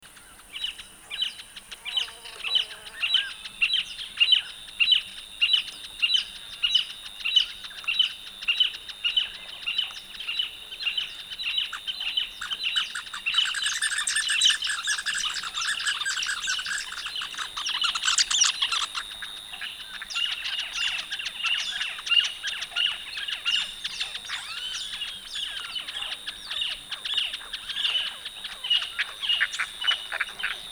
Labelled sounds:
Banded Quail (Philortyx fasciatus)
- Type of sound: call
- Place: Paso del Zarco Road, Colima, Mexico
- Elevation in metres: 480
- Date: 2015-05-30 19:10
- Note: various calls from a small covey of birds that we had flushed off the road, given as they scurried through short but dense roadside scrub